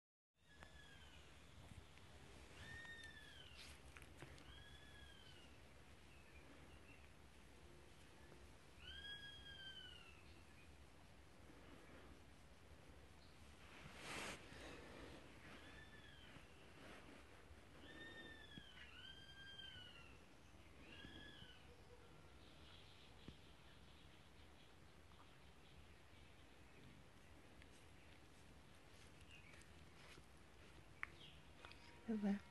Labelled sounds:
Black Sparrowhawk (Accipiter melanoleucus)
- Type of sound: call, flight call, song
- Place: Bloemfontein, Motheo, Free State, South Africa
- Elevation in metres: 1300
- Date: 2017-10-29 10:00